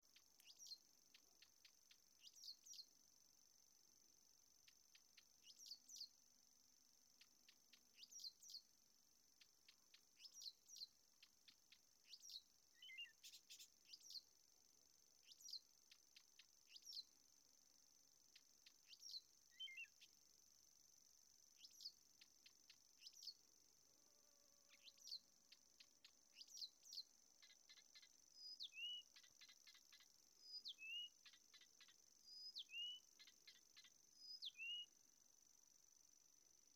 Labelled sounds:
Blyth's Reed Warbler (Acrocephalus dumetorum)
- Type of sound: song
- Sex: male
- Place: Neretas pagasts, Nereta Municipality, Latvia
- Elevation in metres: 100
- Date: 2016-05-21 23:00